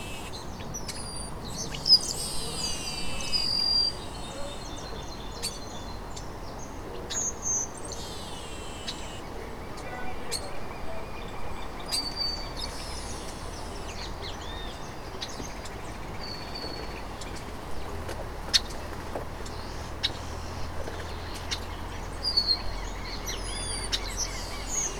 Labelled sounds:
Chestnut-capped Blackbird (Chrysomus ruficapillus)